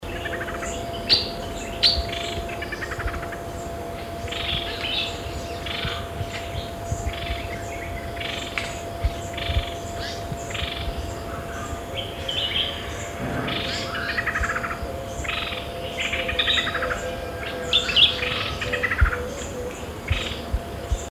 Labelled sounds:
Little Greenbul (Eurillas virens)
- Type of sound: call
- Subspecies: erythroptera
- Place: Abuko Nature Reserve, Gambia
- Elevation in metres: 15